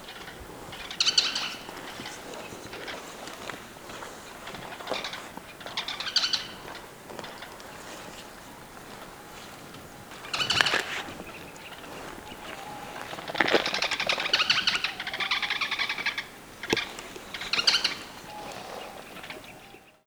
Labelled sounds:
White-backed Woodpecker (Dendrocopos leucotos)
- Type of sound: call, flight call
- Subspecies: subcirris
- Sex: female
- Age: adult
- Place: Lake Kussharo, Teshikaga, Hokkaido Prefecture, Japan
- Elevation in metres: 140
- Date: 2023-12-15 08:00